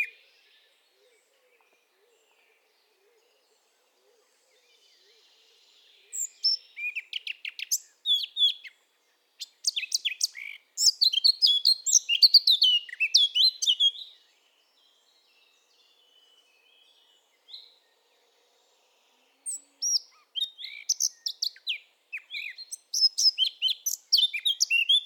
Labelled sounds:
Eurasian Blackcap (Sylvia atricapilla)
- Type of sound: song